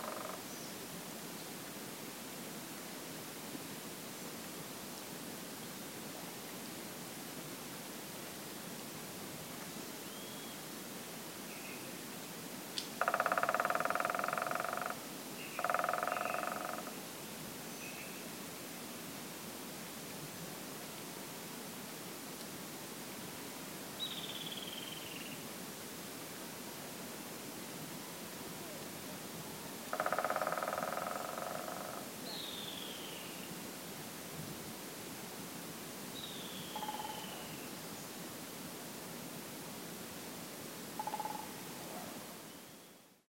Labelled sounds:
Guayaquil Woodpecker (Campephilus gayaquilensis)
- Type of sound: drum